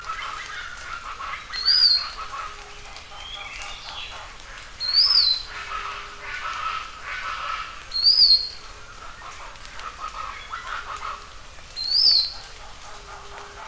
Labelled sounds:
Crimson-collared Grosbeak (Rhodothraupis celaeno)
- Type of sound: call
- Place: Rancho Cielito, Tamaulipas, Mexico
- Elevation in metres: 100
- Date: 2000-06-03 10:00
- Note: ID certainty 100%. (Archiv. tape 102 side B track 9 seq. A)